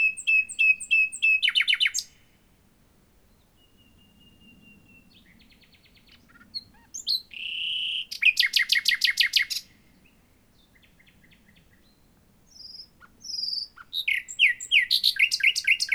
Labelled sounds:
Common Nightingale (Luscinia megarhynchos)
- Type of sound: song